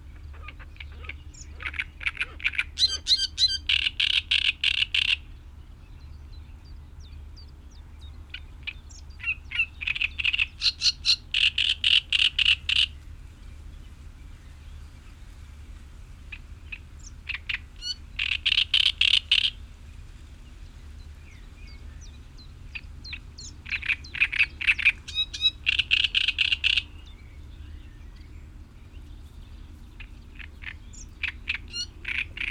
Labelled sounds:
Great Reed Warbler (Acrocephalus arundinaceus)
- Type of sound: song